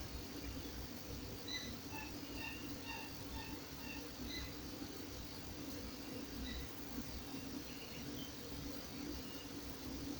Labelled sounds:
Eurasian Coot (Fulica atra)
- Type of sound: nocturnal flight call
- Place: Cuenca Alta del Manzanares (near Soto del Real), Madrid, Comunidad de Madrid, Spain
- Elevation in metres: 950
- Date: 2020-04-13 05:00